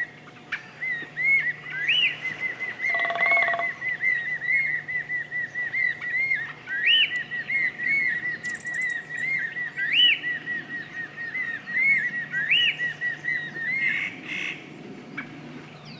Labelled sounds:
Plain Laughingthrush (Pterorhinus davidi)
- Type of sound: song